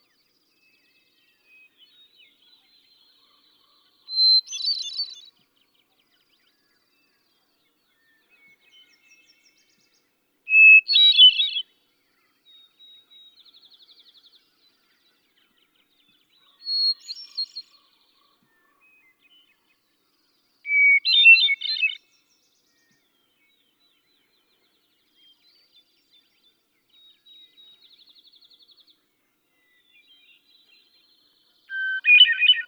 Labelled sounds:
Hermit Thrush (Catharus guttatus)
- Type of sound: song